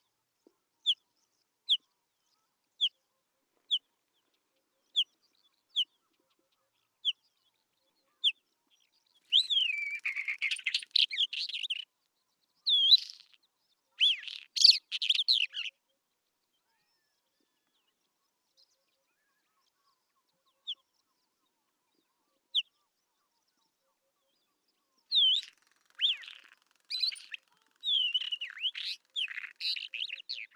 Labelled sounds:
Isabelline Wheatear (Oenanthe isabellina)
- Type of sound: song